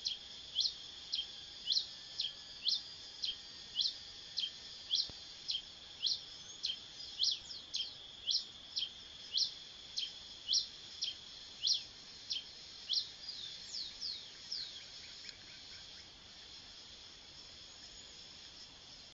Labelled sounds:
Red Pileated Finch (Coryphospingus cucullatus)
- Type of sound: song